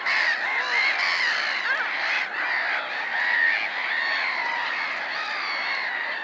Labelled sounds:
Mediterranean Gull (Ichthyaetus melanocephalus)
- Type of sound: call
- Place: Rheindelta: Neuer Rhein Mündung, Lagune, Hard, Vorarlberg, Austria
- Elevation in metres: 400
- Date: 2021-03-12 13:30
- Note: male on a possible nest site (Brutfloss) at the beginning of the breeding season, courtship display, no other individual, just some Black-headed Gulls